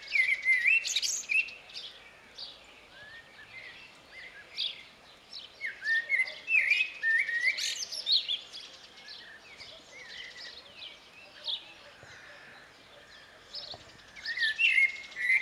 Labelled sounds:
Common Blackbird (Turdus merula)
- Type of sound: song